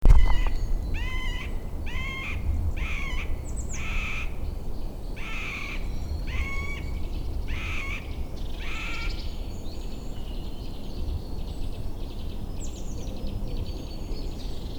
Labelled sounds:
Middle Spotted Woodpecker (Dendrocoptes medius)
- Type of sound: song
- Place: Makegembos, Schelderode, Merelbeke - Belgium, Belgium
- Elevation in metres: 30
- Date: 2019-02-16 12:00